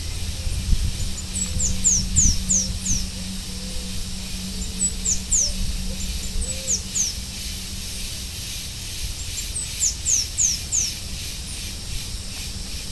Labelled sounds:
Saffron-billed Sparrow (Arremon flavirostris)
- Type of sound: song
- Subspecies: polionotus
- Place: Lobato, State of Paraná, Brazil
- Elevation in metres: 360
- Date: 2022-11-24 07:40